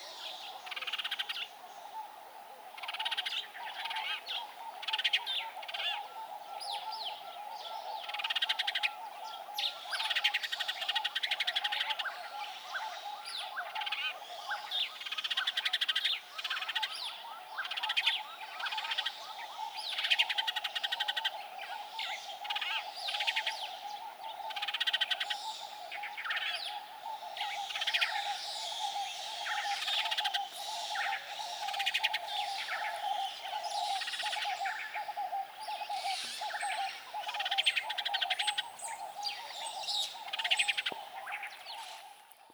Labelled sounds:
Northern Grey-headed Sparrow (Passer griseus)